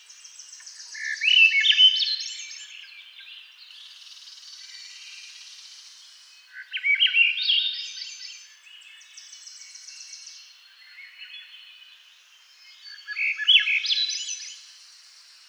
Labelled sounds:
Swainson's Thrush (Catharus ustulatus)
- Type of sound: song